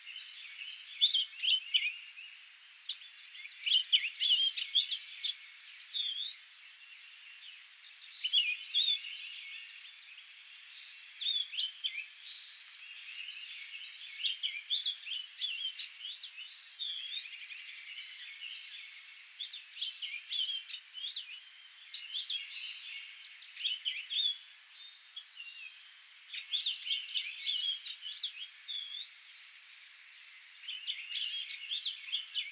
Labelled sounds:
House Finch (Haemorhous mexicanus)
- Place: Hendrix Habitat - Fairview, Williamson County, Tennessee, United States
- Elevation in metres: 260
- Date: 2021-03-02 06:30